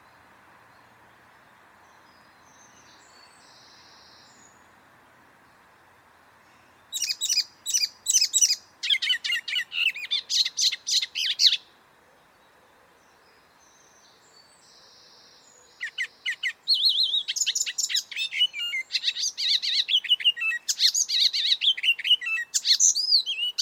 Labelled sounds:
Icterine Warbler (Hippolais icterina)
- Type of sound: song